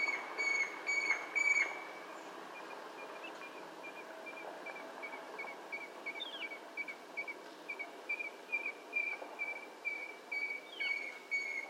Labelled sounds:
Eared Quetzal (Euptilotis neoxenus)